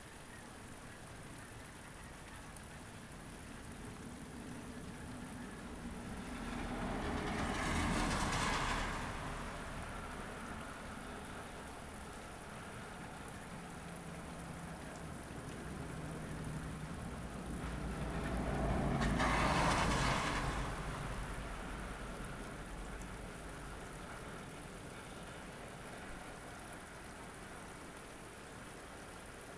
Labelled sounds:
Pink-footed Goose (Anser brachyrhynchus)